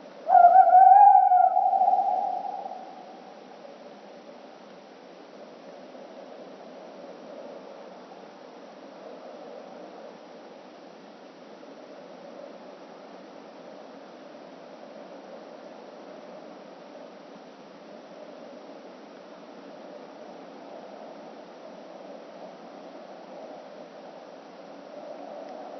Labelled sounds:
Tawny Owl (Strix aluco)
- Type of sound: song